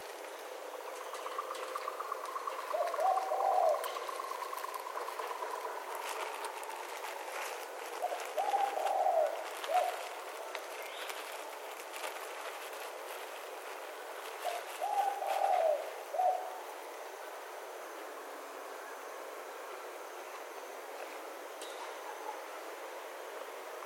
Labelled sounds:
Spotted Dove (Spilopelia chinensis)
- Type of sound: call, song
- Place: Muang Pattaya, Amphoe Bang Lamung, Chang Wat Chon Buri, Thailand
- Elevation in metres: 20
- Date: 2017-01-17 17:00